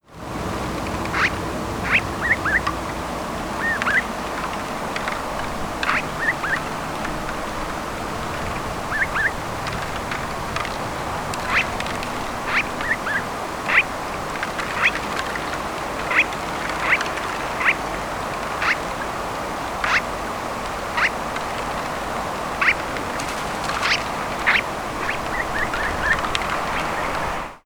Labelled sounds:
Siberian Jay (Perisoreus infaustus)
- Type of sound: call
- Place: Vittjåkk, Arvidsjaur, Norrbotten, Sweden
- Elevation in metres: 550
- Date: 2018-03-13 07:00
- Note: Song like calls and contact calls